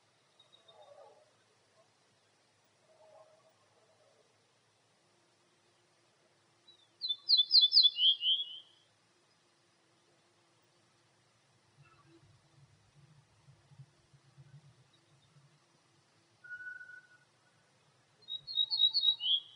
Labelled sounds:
Ortolan Bunting (Emberiza hortulana)
- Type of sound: song